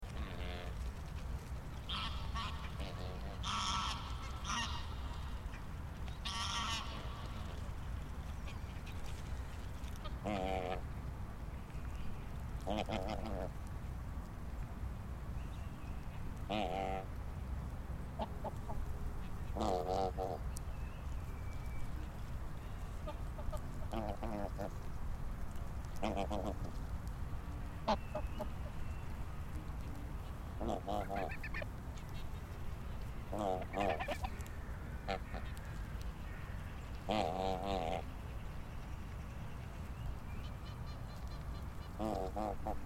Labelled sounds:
Greylag Goose (Anser anser)
- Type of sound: call
- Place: Lyon, Rhône, Auvergne-Rhône-Alpes, France
- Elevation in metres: 170
- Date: 2018-11-04 09:30
- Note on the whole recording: Entrain de se nourrir. Certaines se reposent. On peut également entendre à 1'50", 2'30" des claquements de bec